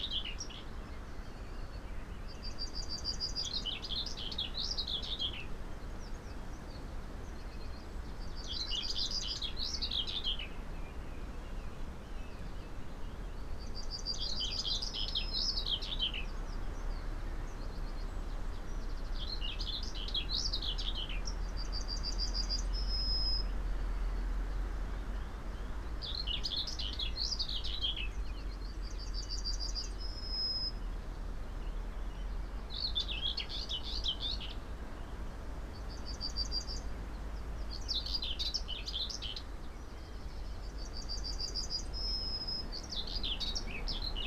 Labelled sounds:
Common Chiffchaff (Phylloscopus collybita)